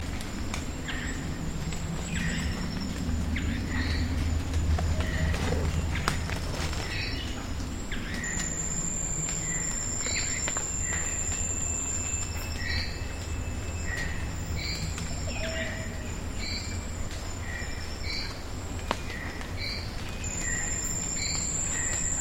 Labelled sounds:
Opal-crowned Manakin (Lepidothrix iris)
- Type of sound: song
- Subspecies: eucephala
- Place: Bacia 112, Santarem, Brazil
- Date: 2011-01-18